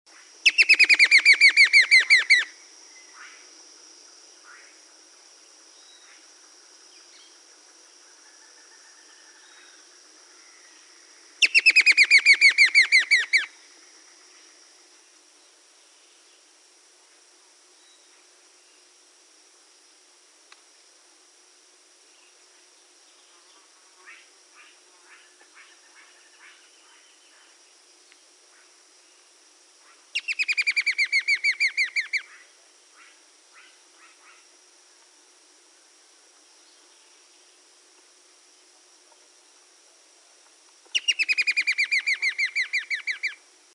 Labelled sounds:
Straight-billed Woodcreeper (Dendroplex picus)
- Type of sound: song
- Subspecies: picus
- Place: Chapada Diamantina. APA de Marimbus-Iraquara, Brazil
- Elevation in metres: 340
- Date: 1999-05-07 07:15